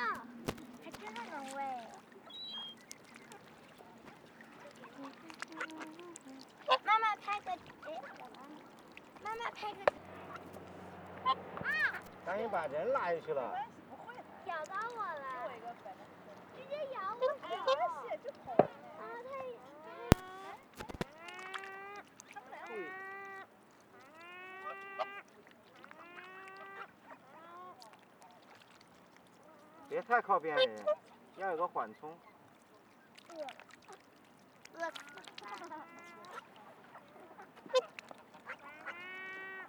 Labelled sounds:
Whooper Swan (Cygnus cygnus)
- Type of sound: call